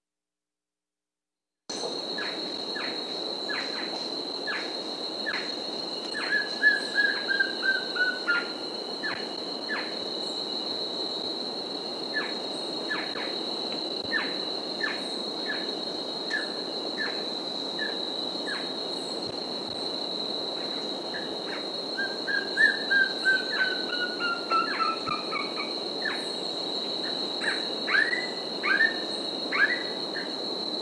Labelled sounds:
White-streaked Antvireo (Dysithamnus leucostictus)